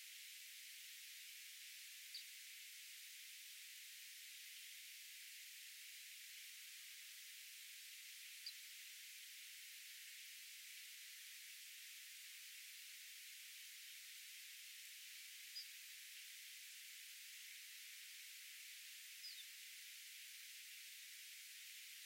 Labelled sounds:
Ortolan Bunting (Emberiza hortulana)
- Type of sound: flight call, nocturnal flight call
- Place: Tombeek Kerkstraat (near Overijse), Vlaams-Brabant, Vlaanderen, Belgium
- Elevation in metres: 50
- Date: 2020-08-25 03:00